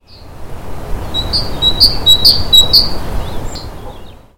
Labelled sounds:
Great Tit (Parus major)
- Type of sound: call
- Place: Lipník nad Bečvou, Přerov, Olomoucký kraj, Czech Republic
- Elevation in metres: 340
- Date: 2019-04-22 17:30